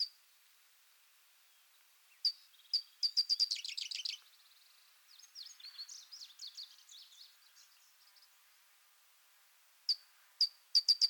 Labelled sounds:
California Towhee (Melozone crissalis)
- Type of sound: song